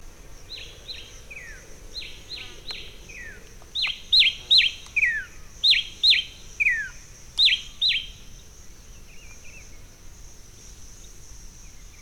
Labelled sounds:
Long-billed Wren (Cantorchilus longirostris)